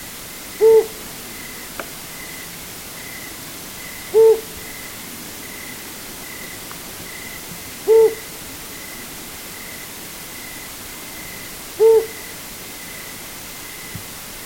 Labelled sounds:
Flammulated Owl (Psiloscops flammeolus)
- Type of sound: call